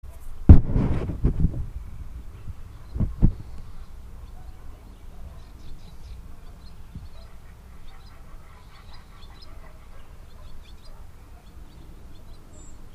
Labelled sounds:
Barn Swallow (Hirundo rustica)
- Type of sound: flight call
- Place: lora del río, sevilla, andalucía, Spain
- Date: 2014-04-25
- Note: Mediterranean mixed forest with olea europaea, quercus spp and Pinus Pinea with bush of Mirtus Comunis, Cistus Spp and another species. Bosque mediterráneo de pinos, olivos y encinas mezclado con matorral de mirto, jara y otras especies